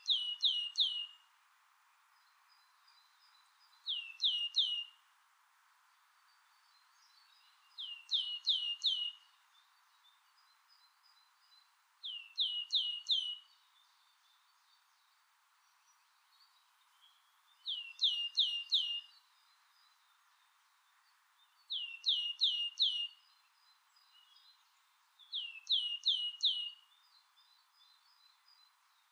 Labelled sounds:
Willow Tit (Poecile montanus)
- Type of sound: song